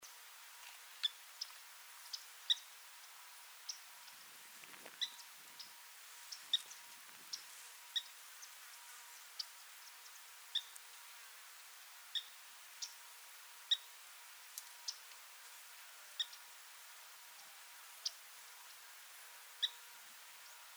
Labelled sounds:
Couch's Kingbird (Tyrannus couchii)
- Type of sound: call, song
- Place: Mississippi, Jackson County, Mississippi, United States
- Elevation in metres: 10
- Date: 2016-01-18 14:30
- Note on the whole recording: Playback used to elicit vocalizations for identification confirmation. First state record for Mississippi. Open marsh on island in the mouth of the Pascagoula River with some woody vegetation along the ridge. Edited in Adobe Audition. Butterworth high-pass filter, order 3, cutoff frequency 1.5 kHz Olympus LS-10 handheld recorder